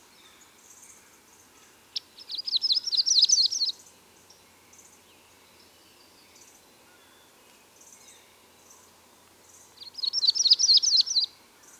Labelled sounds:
Myrtle Warbler (Setophaga coronata)